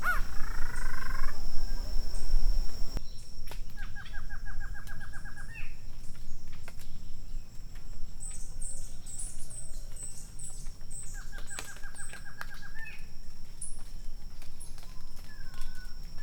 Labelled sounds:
Black-crowned Antshrike (Thamnophilus atrinucha)
- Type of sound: song